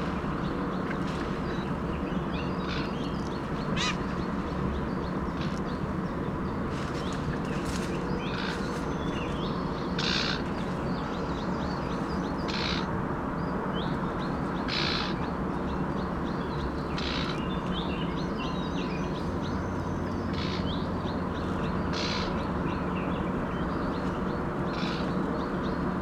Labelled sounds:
Eurasian Reed Warbler (Acrocephalus scirpaceus)